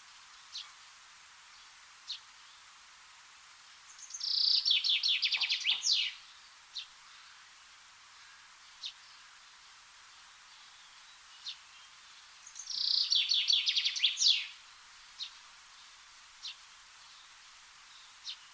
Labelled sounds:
Common Chaffinch (Fringilla coelebs)
- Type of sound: song